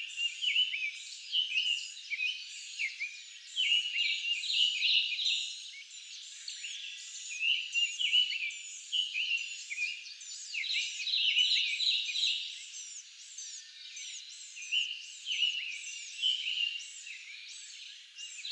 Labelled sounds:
Summer Tanager (Piranga rubra)
- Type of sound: song